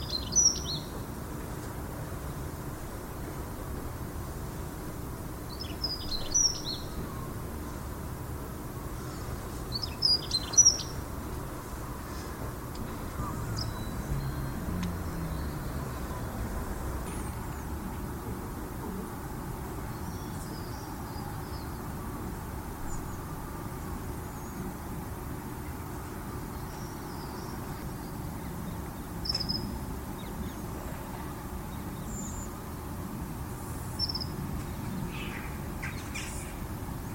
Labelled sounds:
Dunnock (Prunella modularis)